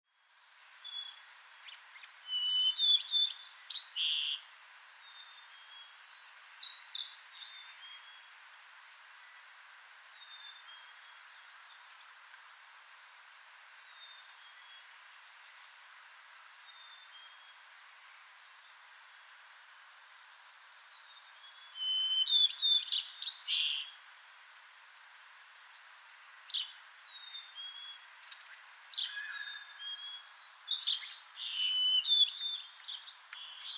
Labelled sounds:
White-crowned Sparrow (Zonotrichia leucophrys)
- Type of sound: song
- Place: Sillery, Communauté-Urbaine-de-Québec, Québec, Canada
- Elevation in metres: 50
- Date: 2015-05-10 07:10
- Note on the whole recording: Small flock feeding on the ground. Habitat: suburban